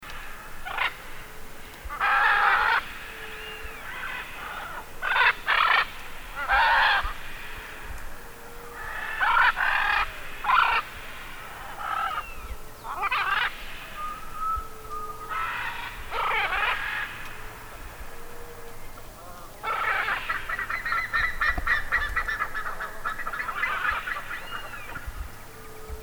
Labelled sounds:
Blue-and-yellow Macaw (Ara ararauna)
- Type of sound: call
- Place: Selvíria, Selvíria, Mato Grosso do Sul, Brazil
- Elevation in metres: 360
- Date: 2012-07-01 06:30
- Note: FNJV 29390 - Casa da Floresta